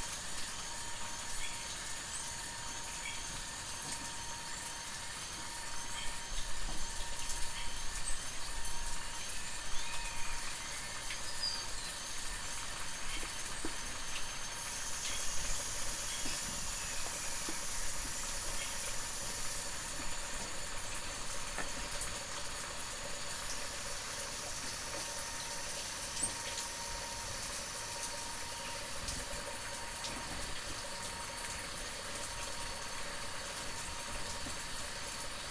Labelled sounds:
Visayan Rhabdornis (Rhabdornis rabori)
- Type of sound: masl approx call